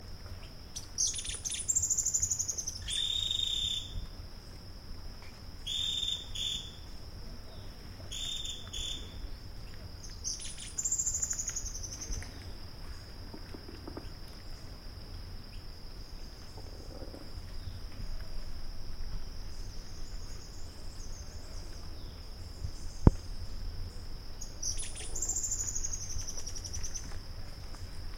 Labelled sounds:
Roraiman Flycatcher (Myiophobus roraimae)
- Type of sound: song
- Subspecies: rufipennis
- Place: Reserva Forestal El Zarza, track beyond signpost. Provincia de Zamora Chinchipe, Ecuador
- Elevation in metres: 1600
- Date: 2020-02-03 08:50